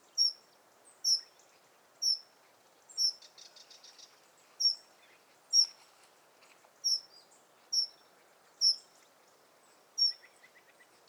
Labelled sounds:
Dunnock (Prunella modularis)
- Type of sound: call